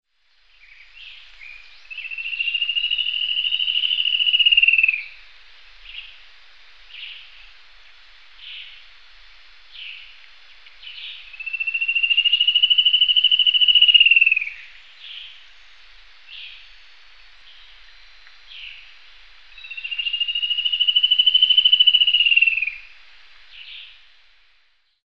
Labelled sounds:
Spot-backed Antshrike (Hypoedaleus guttatus)
- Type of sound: song
- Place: PP Mocona, Misiones, Argentina